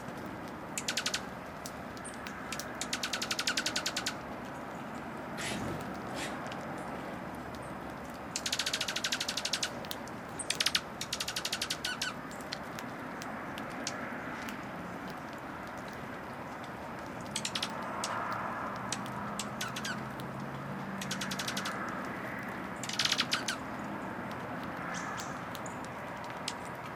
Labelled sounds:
Dark-eyed Junco (Junco hyemalis)